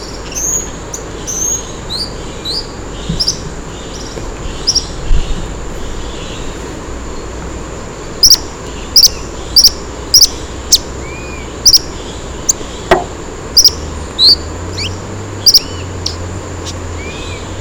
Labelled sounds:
Scaly-breasted Hummingbird (Phaeochroa cuvierii)
- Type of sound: song